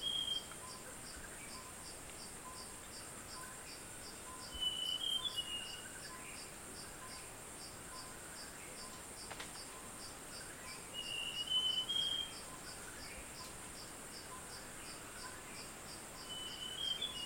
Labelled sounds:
Grey-throated Tit-Flycatcher (Myioparus griseigularis)
- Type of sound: song